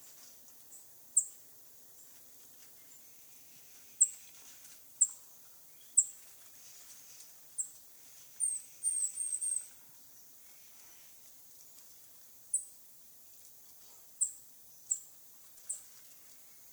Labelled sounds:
Tufted Titmouse (Baeolophus bicolor)
- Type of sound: call